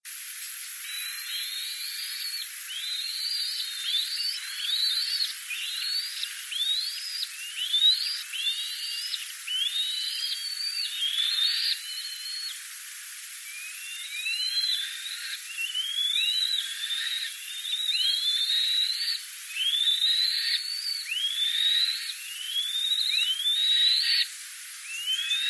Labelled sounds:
Black-winged Kite (Elanus caeruleus)
- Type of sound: begging call, call
- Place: Uzein, Pyrénées-Atlantiques, Aquitaine, France
- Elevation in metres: 180
- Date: 2014-09-27 11:00